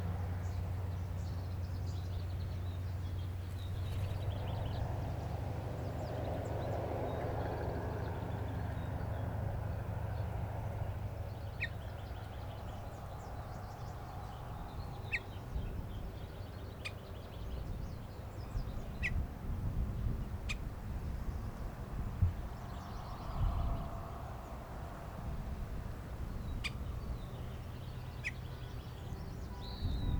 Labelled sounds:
Bullock's Oriole (Icterus bullockii)
- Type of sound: call
- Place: Great Falls, Cascade County, Montana, United States
- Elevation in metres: 1000
- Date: 2016-06-03 14:01